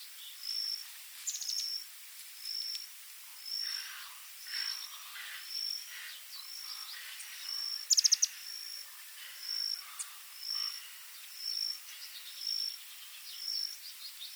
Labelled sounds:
White-crested Tyrannulet (Serpophaga subcristata)
- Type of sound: call